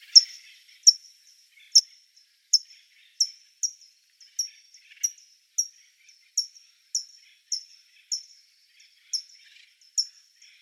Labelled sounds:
California Towhee (Melozone crissalis)
- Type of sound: call
- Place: Solvang, Santa Barbara County, California, United States
- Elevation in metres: 190
- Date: 2015-03-18 07:30